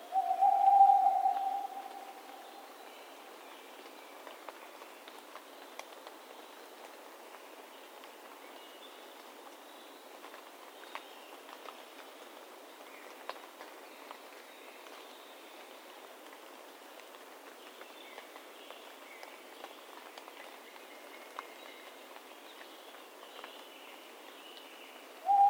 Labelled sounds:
Tawny Owl (Strix aluco)
- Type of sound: song